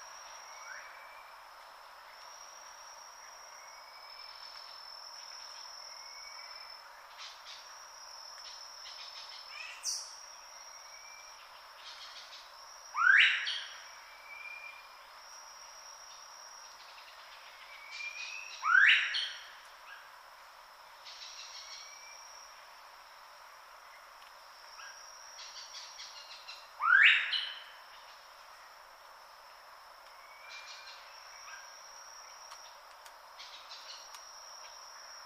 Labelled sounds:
Whistling Fruit Dove (Ptilinopus layardi)
- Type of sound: song